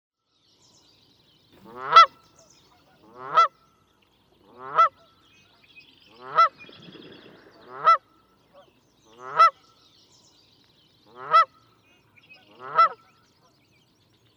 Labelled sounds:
Canada Goose (Branta canadensis)
- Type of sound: call
- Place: Crex Meadows Wildlife Area, Burnett County, Wisconsin, United States
- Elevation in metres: 280
- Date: 2011-05-23 06:35